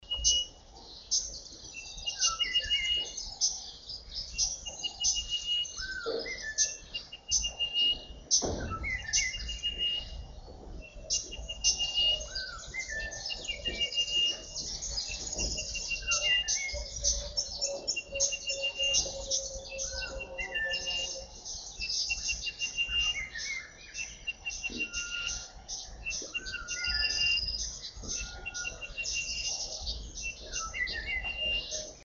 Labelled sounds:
Orange-breasted Bushshrike (Chlorophoneus sulfureopectus)
- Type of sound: call
- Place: South Luangwa National Park Home, Zambia
- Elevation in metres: 510
- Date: 2004-03-01 17:00
- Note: Village Weavers in back